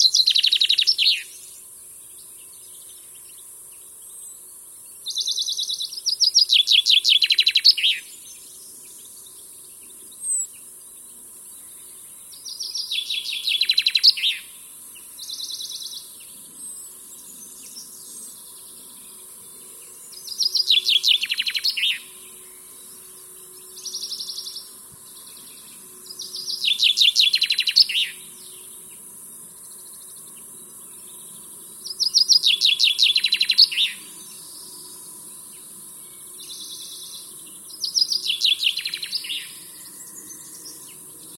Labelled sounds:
Common Chaffinch (Fringilla coelebs)
- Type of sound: song